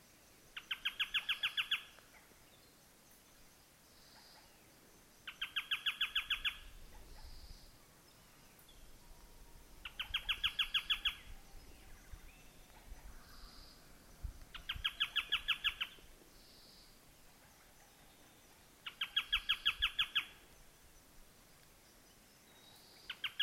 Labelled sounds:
Ochre-flanked Tapaculo (Eugralla paradoxa)
- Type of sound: song